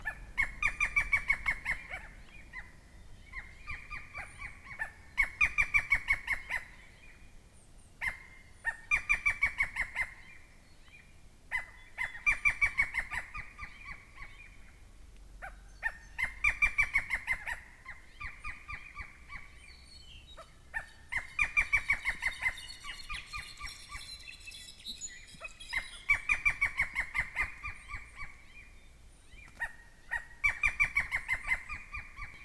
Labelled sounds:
Barred Forest Falcon (Micrastur ruficollis)
- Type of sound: call
- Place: Ejido Carrizal de Bravo, Guerrero, Mexico
- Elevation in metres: 2655
- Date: 2010-06-11 20:00
- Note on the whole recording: one bird of apparent pair calling, with other bird responding in distance